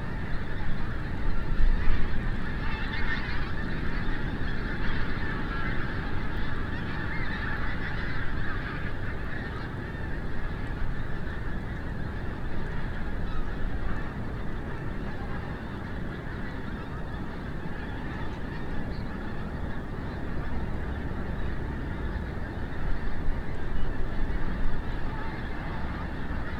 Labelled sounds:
Pink-footed Goose (Anser brachyrhynchus)